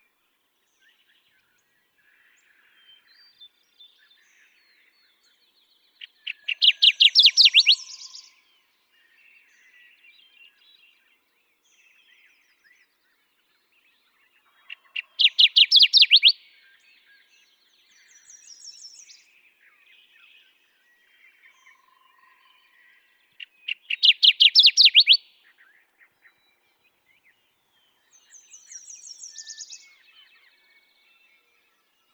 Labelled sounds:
Kirtland's Warbler (Setophaga kirtlandii)
- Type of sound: song